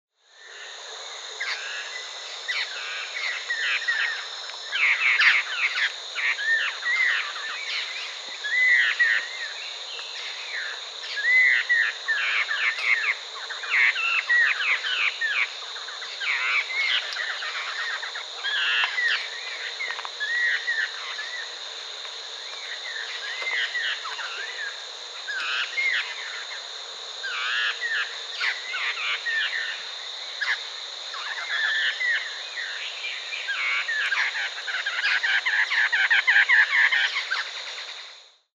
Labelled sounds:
Orange-billed Babbler (Argya rufescens)
- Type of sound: call
- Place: Kudawa area, Sri Lanka
- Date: 2016-03-31 8:00